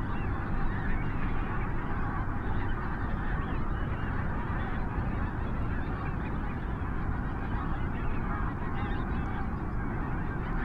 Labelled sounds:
Pink-footed Goose (Anser brachyrhynchus)